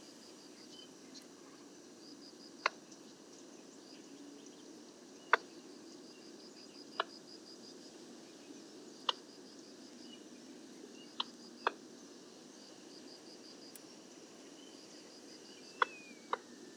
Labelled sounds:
White-breasted Waterhen (Amaurornis phoenicurus)
- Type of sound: call